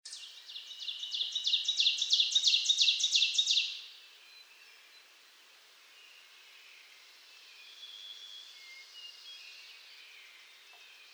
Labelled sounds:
Ovenbird (Seiurus aurocapilla)
- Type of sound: song
- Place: Beaver Lake Recreation Site, Liard Highway Km 10, British Columbia, Canada
- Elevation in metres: 550
- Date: 2014-06-15 03:38
- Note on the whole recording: interval shortened at 1:06